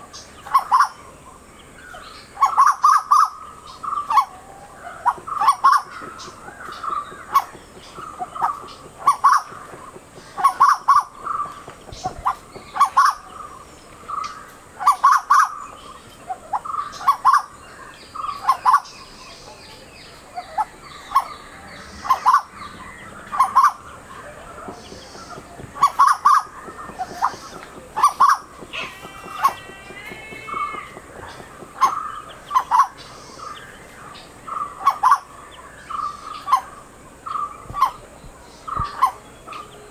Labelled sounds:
Asian Koel (Eudynamys scolopaceus)
- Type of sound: song